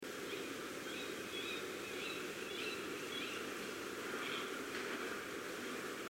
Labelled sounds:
Tawny Owl (Strix aluco)
- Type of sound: alarm call
- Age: adult
- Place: Montpellier, Hérault, Languedoc-Roussillon, France
- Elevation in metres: 50
- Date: 2020-03-28 21:51